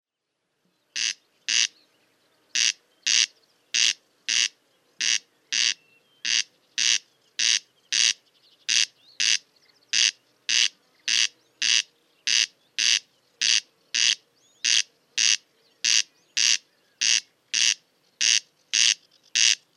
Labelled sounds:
Corn Crake (Crex crex)
- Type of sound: song
- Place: Dvietes paliene, Ilūkstes novads, Latvia
- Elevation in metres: 90
- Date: 2012-07-10 04:00